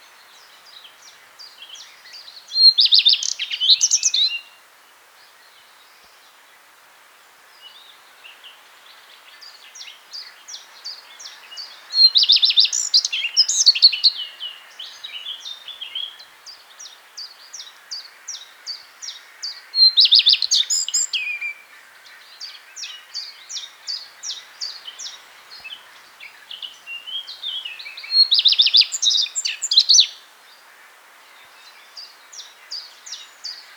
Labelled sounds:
Common Redstart (Phoenicurus phoenicurus)
- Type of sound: song